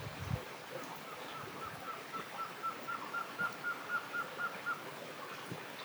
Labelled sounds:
Surucua Trogon (Trogon surrucura)
- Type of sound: song
- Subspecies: aurantius
- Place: Rio Bonito de Baixo - Nova Friburgo - RJ, Brazil
- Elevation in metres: 800
- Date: 2021-08-25 12:30